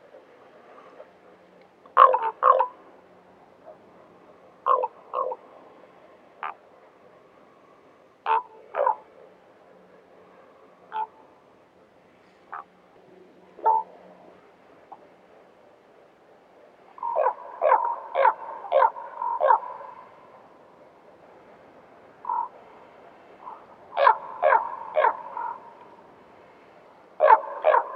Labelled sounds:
Northern Raven (Corvus corax)